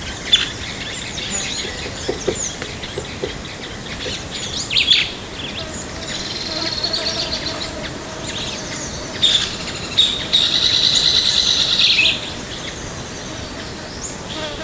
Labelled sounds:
White-spotted Woodpecker (Veniliornis spilogaster)